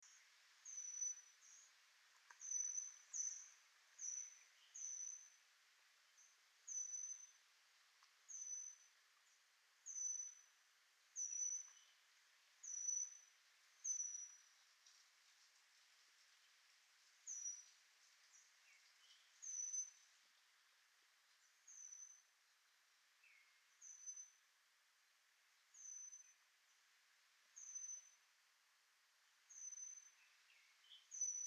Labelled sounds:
White-crowned Forktail (Enicurus leschenaulti)
- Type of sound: call
- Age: adult
- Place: 天目山, Hangzhou, Zhejiang, China
- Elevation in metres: 600
- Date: 2023-05-02 16:05
- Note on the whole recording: feeding chick